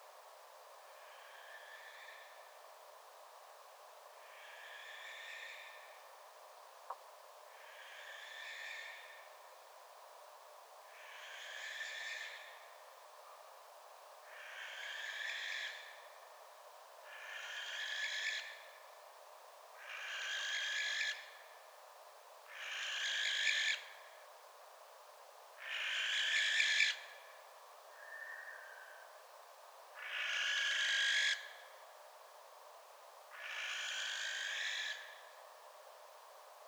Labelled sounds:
Western Barn Owl (Tyto alba)
- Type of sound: flight call, nocturnal flight call
- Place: Arrondissement de Caen (near Feuguerolles-Bully), Calvados, Normandie, France
- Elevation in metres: 60
- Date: 2024-03-07 03:14